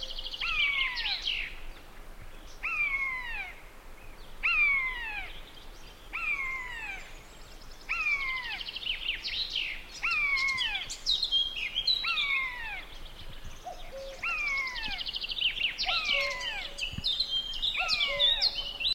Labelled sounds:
Common Buzzard (Buteo buteo)
- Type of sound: call